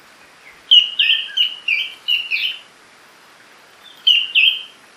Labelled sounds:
Ferruginous Antbird (Drymophila ferruginea)
- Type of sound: call
- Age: adult
- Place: Itatiaia National Park, Rio de Janeiro, Brazil
- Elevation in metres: 1700
- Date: 2021-09-25 12:01